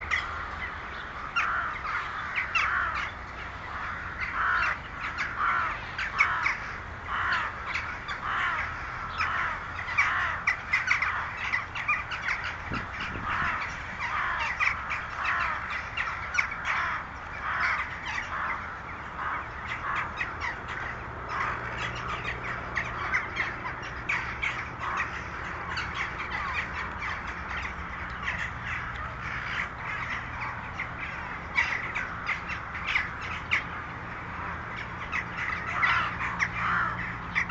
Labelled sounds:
Western Jackdaw (Coloeus monedula)
- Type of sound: call, group calls
- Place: Cheboksary, Russian Federation
- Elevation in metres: 140
- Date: 2012-10-06